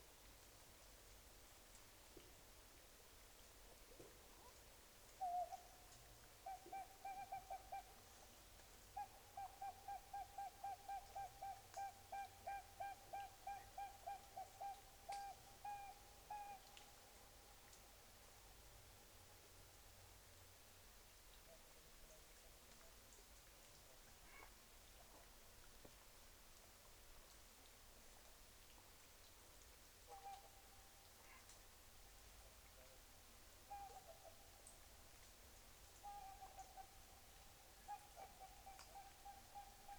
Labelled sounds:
Whooper Swan (Cygnus cygnus)
- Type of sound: call